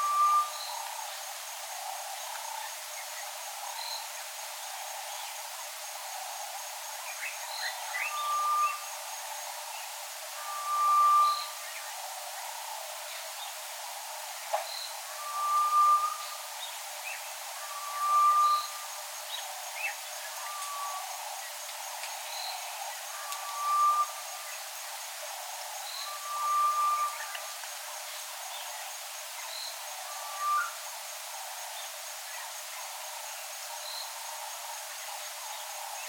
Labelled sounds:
Grey-headed Bushshrike (Malaconotus blanchoti)
- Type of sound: call